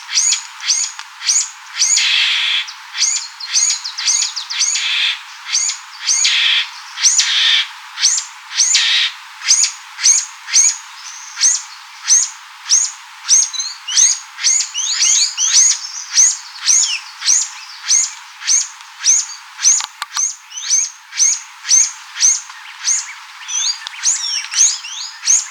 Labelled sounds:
Hooded Mountain Tanager (Buthraupis montana)
- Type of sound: begging call
- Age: juvenile
- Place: Cajanuma, Parque Nacional Podocarpus, Loja., Ecuador
- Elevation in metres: 2800
- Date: 1998-04-06 00:00